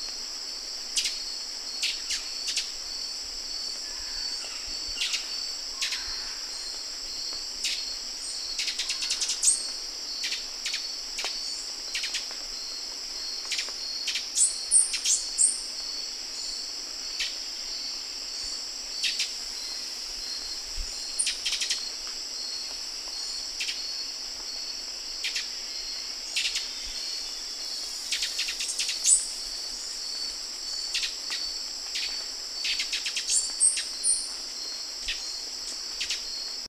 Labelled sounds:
Fulvous-crested Tanager (Tachyphonus surinamus)